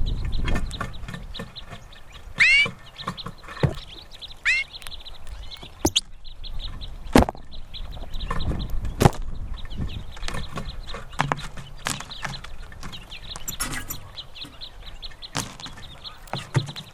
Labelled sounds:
European Goldfinch (Carduelis carduelis)